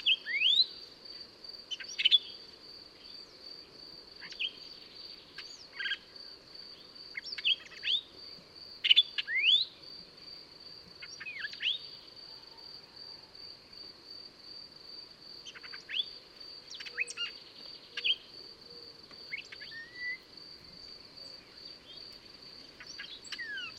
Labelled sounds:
Hooded Oriole (Icterus cucullatus)
- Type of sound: dawn song